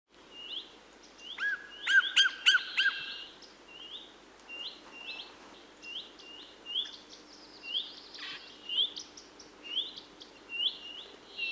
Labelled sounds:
Siberian Jay (Perisoreus infaustus)
- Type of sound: call
- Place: Lusperbryggan, Porjus, Lappland, Sweden
- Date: 2010-06-24 05:18
- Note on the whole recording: Calls of one pair and two juvenil